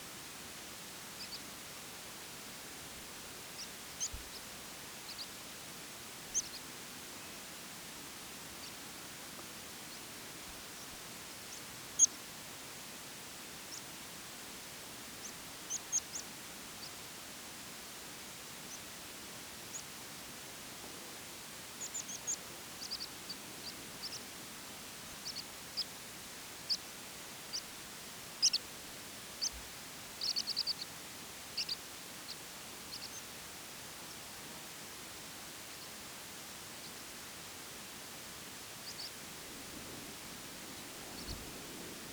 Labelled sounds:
Meadow Pipit (Anthus pratensis)